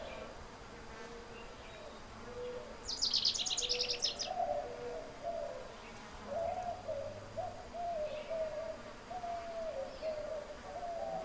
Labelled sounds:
Rufous-crowned Sparrow (Aimophila ruficeps)
- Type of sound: song